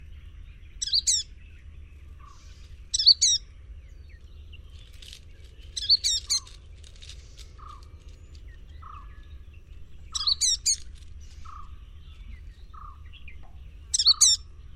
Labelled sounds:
Purple-rumped Sunbird (Leptocoma zeylonica)
- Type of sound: call
- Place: Succorro plateau, North Goa, Goa, India
- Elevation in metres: 20
- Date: 2009-02-20 06:30